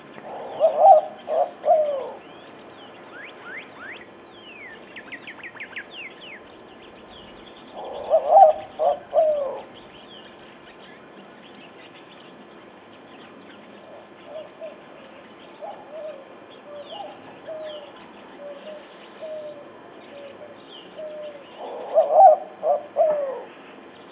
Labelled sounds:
White-winged Dove (Zenaida asiatica)
- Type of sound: song
- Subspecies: asiatica
- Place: Guadalupe River State Park, Comal, Texas, United States
- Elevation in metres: 320
- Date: 2013-03-02 12:30